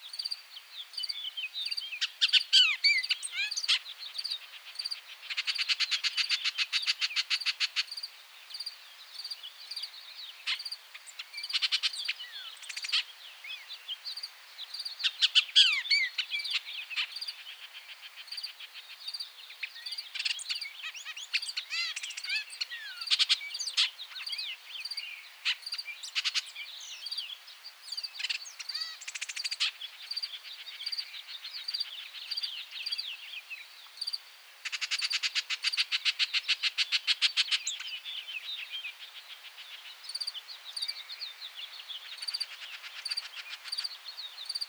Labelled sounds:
Bullock's Oriole (Icterus bullockii)